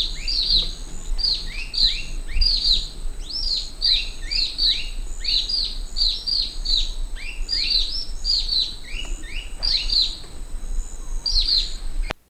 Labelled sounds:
Black-throated Antbird (Myrmophylax atrothorax)
- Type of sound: call